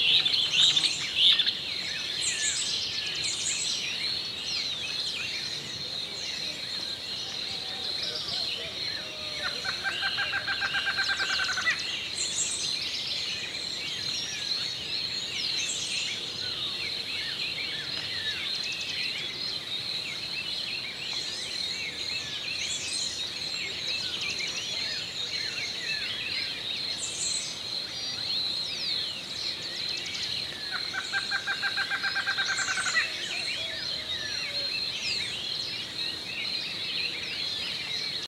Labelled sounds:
Lined Antshrike (Thamnophilus tenuepunctatus)